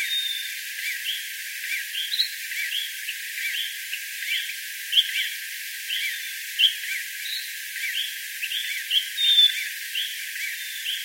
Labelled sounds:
Short-billed Minivet (Pericrocotus brevirostris)
- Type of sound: call